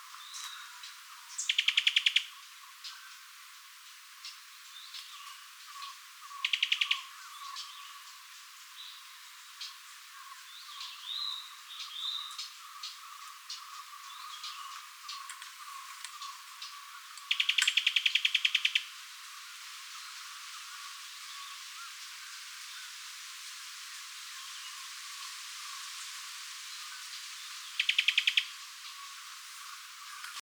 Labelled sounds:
Cuban Tody (Todus multicolor)
- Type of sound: call